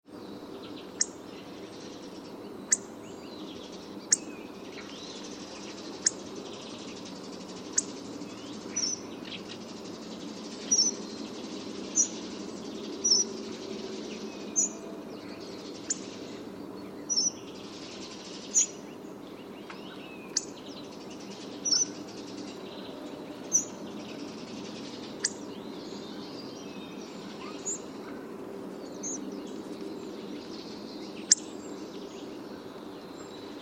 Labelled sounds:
Hawfinch (Coccothraustes coccothraustes)
- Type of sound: call
- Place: källedalen, Fröstorp, Tibro, Västergötland, Sweden
- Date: 2010-03-25 10:18